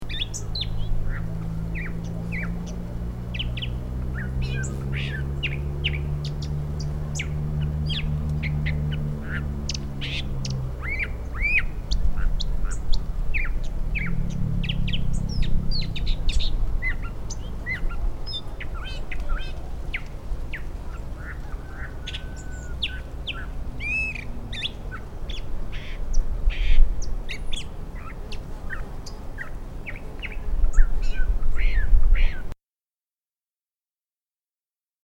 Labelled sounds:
Ocellated Thrasher (Toxostoma ocellatum)
- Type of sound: song
- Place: Mx, Oaxaca Monte Albán, Mexico
- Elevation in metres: 1700
- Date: 2010-11-26
- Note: we have a doubt of species, and on mystery bird we find out Ocellated Thrasher